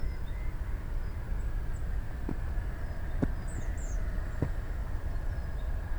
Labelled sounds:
Olive-backed Pipit (Anthus hodgsoni)
- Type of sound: flight call
- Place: Norderney (East), Niedersachsen, Germany
- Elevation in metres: 0
- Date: 2022-10-26 08:38